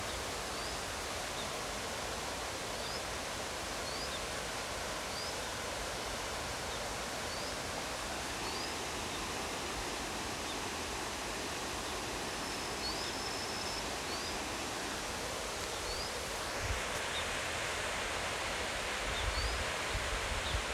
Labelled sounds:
Little Forktail (Enicurus scouleri)
- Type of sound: call
- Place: Wu Wei Temple, Dali, Yunnan, China
- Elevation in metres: 2300
- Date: 2023-05-13 12:00